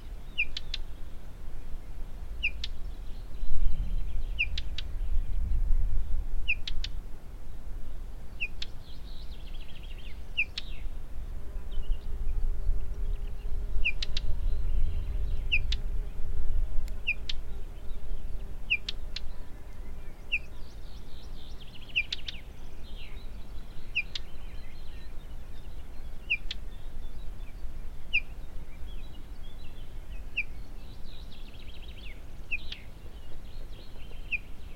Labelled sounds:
Whinchat (Saxicola rubetra)
- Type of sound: alarm call